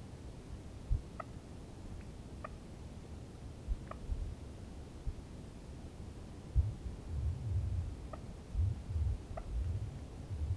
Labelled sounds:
Wild Turkey (Meleagris gallopavo)
- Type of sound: call